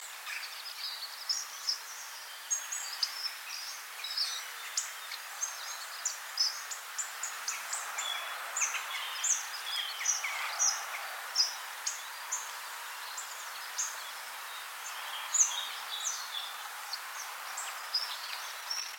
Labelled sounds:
Hawfinch (Coccothraustes coccothraustes)
- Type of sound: song
- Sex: male
- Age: adult
- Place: Near Kings Lynn, Norfolk, United Kingdom
- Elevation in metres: 00
- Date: 2021-03-19 07:00
- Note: High by pass applied to a degree and amplified on Audacity